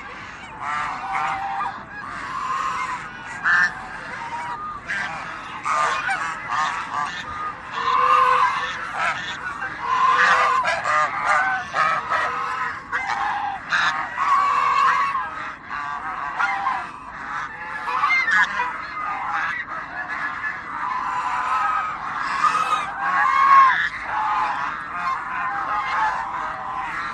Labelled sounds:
Swan Goose (Anser cygnoides)